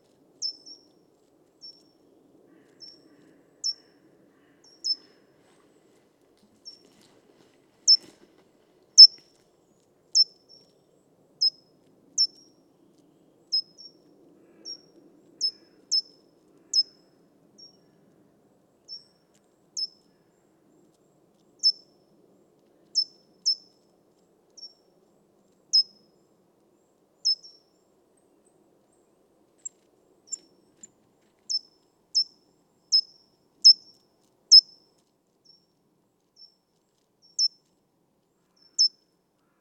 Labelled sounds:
Short-toed Treecreeper (Certhia brachydactyla)
- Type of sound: call